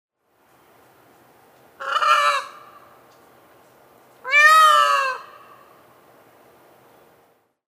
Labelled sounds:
Indian Peafowl (Pavo cristatus)
- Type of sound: song
- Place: Jetty Park, Port Canaveral, Florida, United States
- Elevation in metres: 0
- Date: 2018-09-11 07:09